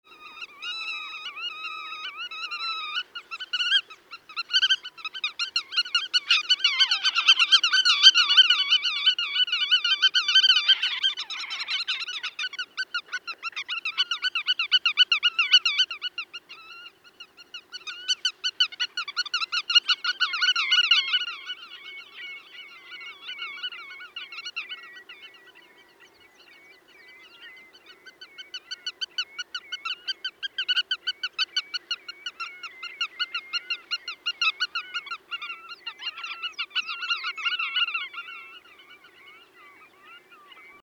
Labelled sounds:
Black-tailed Godwit (Limosa limosa)
- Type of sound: song
- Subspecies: islandica
- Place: Mývatn, Iceland
- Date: 2011-05-31 15:27
- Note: song of 3 birds